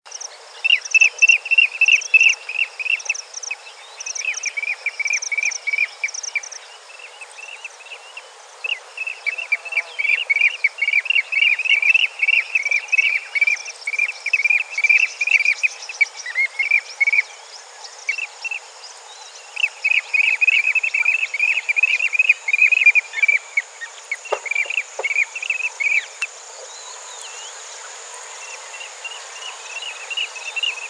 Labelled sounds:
Olive Bee-eater (Merops superciliosus)
- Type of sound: flight call
- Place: East part of Queen Elizabeth National Park, Uganda
- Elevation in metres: 950
- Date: 2012-09-02 11:30
- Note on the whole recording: small flock of bee-eaters flying over. ID 95% certain. Flight calls of individual birds with 2nd bird calling in background